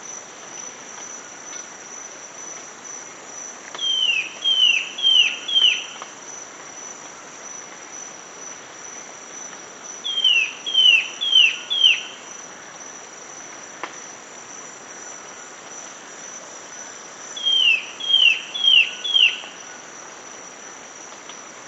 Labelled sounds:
Slate-colored Antbird (Myrmelastes schistaceus)
- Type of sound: song